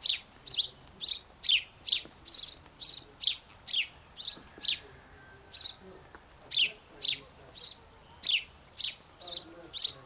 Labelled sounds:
House Sparrow (Passer domesticus)